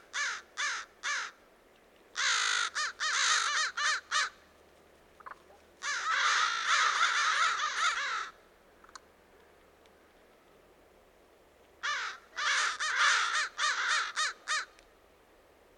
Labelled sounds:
American Crow (Corvus brachyrhynchos)
- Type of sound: call